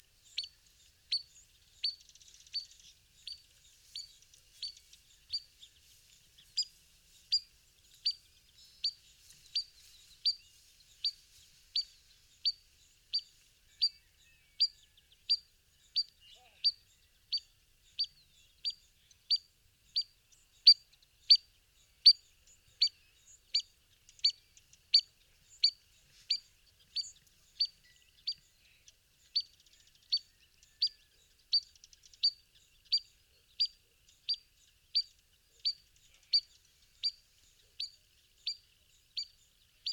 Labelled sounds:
Spotted Sandpiper (Actitis macularius)
- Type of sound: alarm call
- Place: Toluca de Lerdo, Toluca, Estado de México, Mexico
- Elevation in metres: 2700
- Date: 2020-10-29 09:30